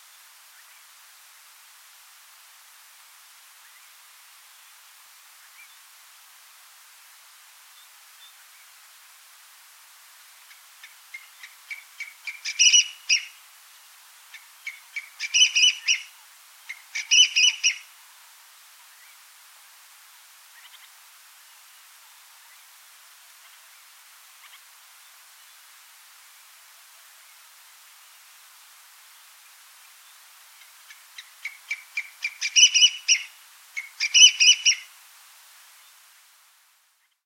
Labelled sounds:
Red-winged Francolin (Scleroptila levaillantii)
- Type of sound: call